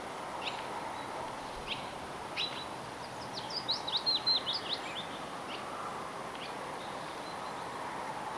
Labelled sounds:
Willow Warbler (Phylloscopus trochilus)
- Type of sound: song
- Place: Rödigen (near Lehesten), Thüringen, Germany
- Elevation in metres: 320
- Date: 2019-08-14 06:30
- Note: nice song-element in the morning, while most of the other birds only give their simple calls ;-)